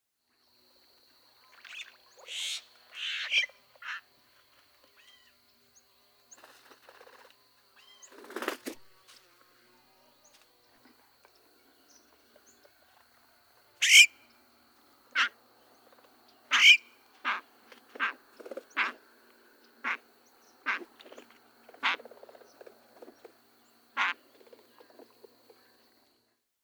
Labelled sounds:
Florida Scrub Jay (Aphelocoma coerulescens)
- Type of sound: call, flight call
- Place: Scrub Ridge Trail, Merritt Island NWR, Brevard County, Florida, United States
- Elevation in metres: 0
- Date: 2013-12-04 08:08
- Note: two birds flew towards me, one landed on me begging for food (I didn't feed them), the one that landed on me had the quieter and lower-pitched calls after it landed, the other had the louder calls